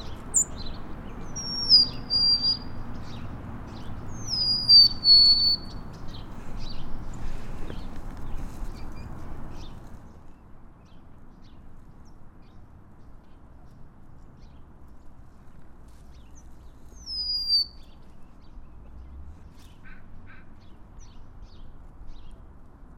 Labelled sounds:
Golden-crowned Sparrow (Zonotrichia atricapilla)
- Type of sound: individuals